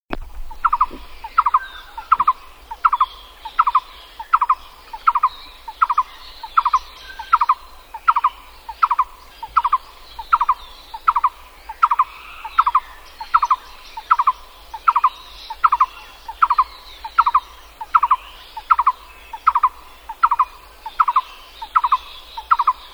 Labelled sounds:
Blue-throated Barbet (Psilopogon asiaticus)
- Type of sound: song
- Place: Corbett NP, Uttaranchal, India
- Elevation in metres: 600